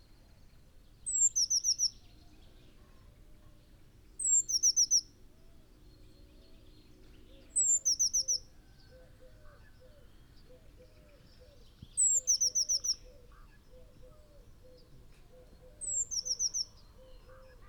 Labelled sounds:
Eurasian Blue Tit (Cyanistes caeruleus)
- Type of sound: song